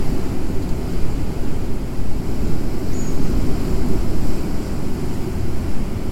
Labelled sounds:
Redwing (Turdus iliacus)
- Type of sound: call, flight call, nocturnal flight call
- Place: Flamborough, East Riding of Yorkshire, England, United Kingdom
- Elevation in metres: 50
- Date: 2020-09-27 03:30
- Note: Aberrant call!